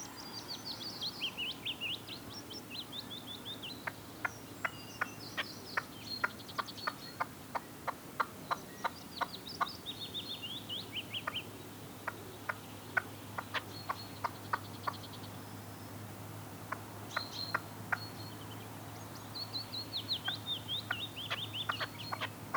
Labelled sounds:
Red-legged Partridge (Alectoris rufa)
- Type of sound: song